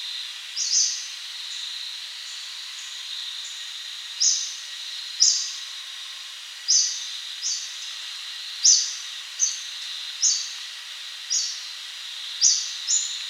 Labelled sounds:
Hume's Leaf Warbler (Phylloscopus humei)
- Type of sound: call